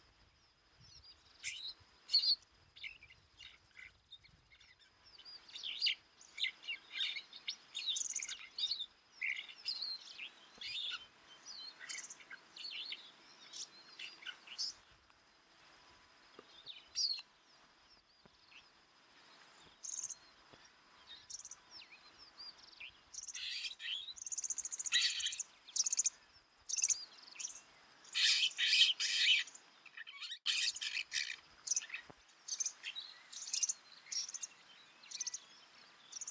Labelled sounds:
Superb Starling (Lamprotornis superbus)
- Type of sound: call